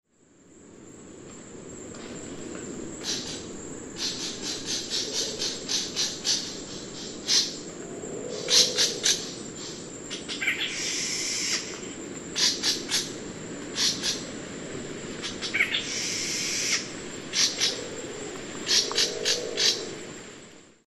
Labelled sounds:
Rarotonga Monarch (Pomarea dimidiata)
- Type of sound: call
- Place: Coastal Rainforest, Lake Te Roto area, Atiu, Cook Islands, New Zealand
- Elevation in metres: 20
- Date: 2012-07-30 17:00
- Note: Grey (=adult) bird moving about in top strata of coastal rainforest. I never heard the drawn out squeezed note from the immature birds. Recording equipment: Telinga Pro 7 Stereo Dat Mic, Sound devices 702